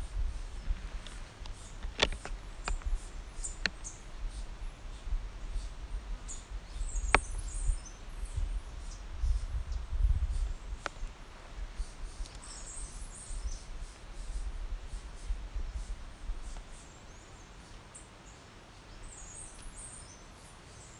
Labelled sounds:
Slate-throated Whitestart (Myioborus miniatus)
- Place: Manizales, Manizales, Caldas, Colombia
- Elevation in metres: 2100
- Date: 2023-11-26 09:00